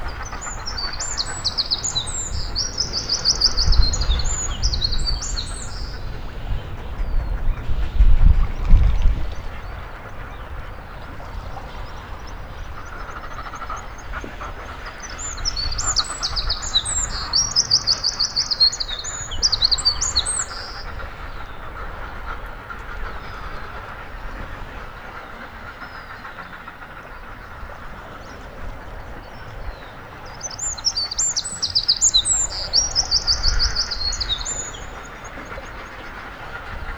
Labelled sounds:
Eurasian Wren (Troglodytes troglodytes)
- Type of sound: song
- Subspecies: fridariensis
- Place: Fair Isle, Shetland Islands, Scotland, United Kingdom
- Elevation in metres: 10
- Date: 2022-06-01 06:48
- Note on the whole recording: Recorded thanks to the support of the Scottish Ornithologist's Club